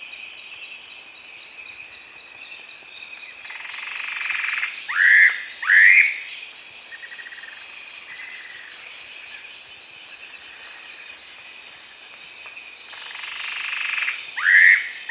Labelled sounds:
Cryptic Treehunter (Cichlocolaptes mazarbarnetti)
- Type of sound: dawn song